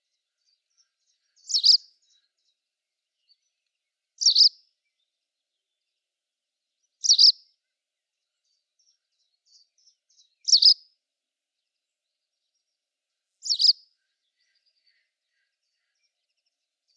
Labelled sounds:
White Wagtail (Motacilla alba)
- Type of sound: call